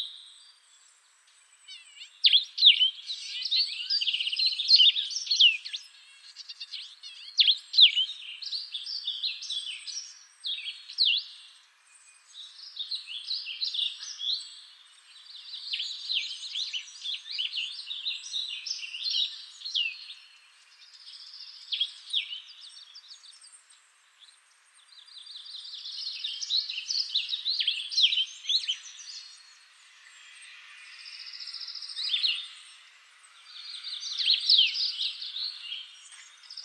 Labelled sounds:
Cassin's Vireo (Vireo cassinii)